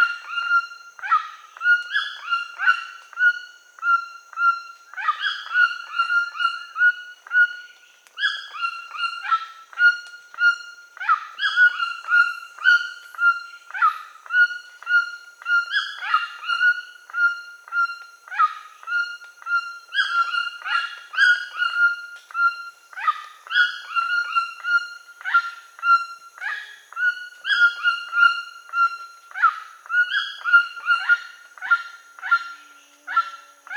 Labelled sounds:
White-throated Toucan (Ramphastos tucanus)
- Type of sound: song